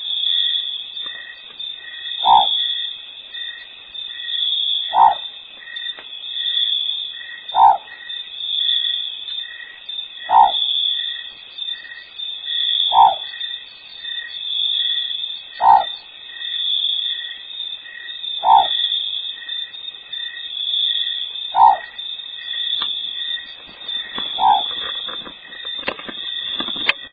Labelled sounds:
Long-whiskered Owlet (Xenoglaux loweryi)
- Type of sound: song